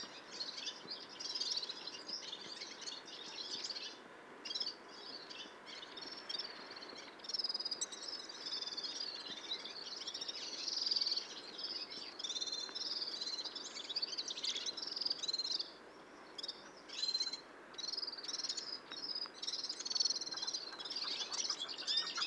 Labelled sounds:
Red-fronted Serin (Serinus pusillus)
- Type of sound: song